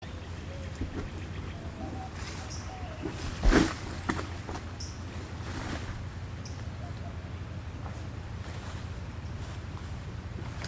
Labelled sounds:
Northern Waterthrush (Parkesia noveboracensis)
- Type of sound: call
- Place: Puerto Plata, Dominican Republic
- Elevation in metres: 60
- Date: 2015-01-24 10:00